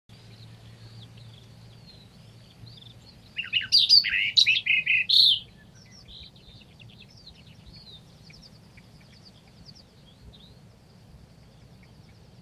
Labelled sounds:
Barred Warbler (Curruca nisoria)
- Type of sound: song
- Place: Dahme-Spreewald (near Heidesee), Brandenburg, Germany
- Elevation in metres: 40
- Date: 2018-05-17 08:41